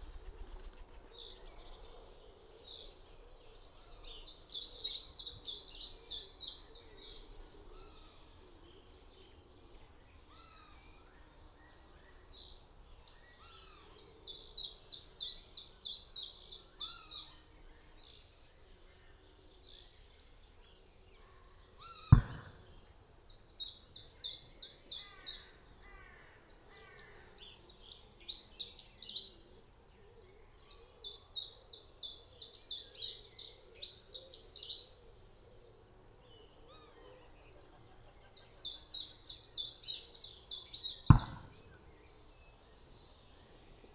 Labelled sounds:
Common Chiffchaff (Phylloscopus collybita)
- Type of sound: song